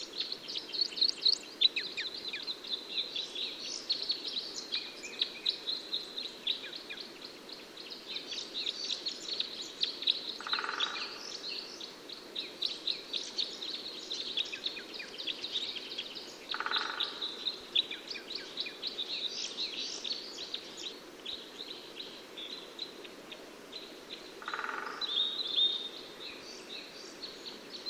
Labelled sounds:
Red Crossbill (Loxia curvirostra)